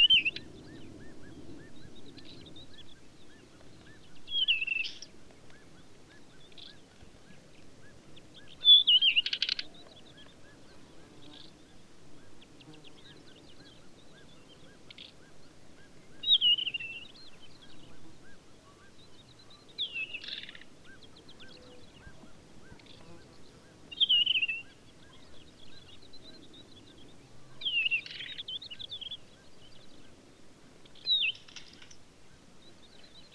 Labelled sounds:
Desert Wheatear (Oenanthe deserti)
- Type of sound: song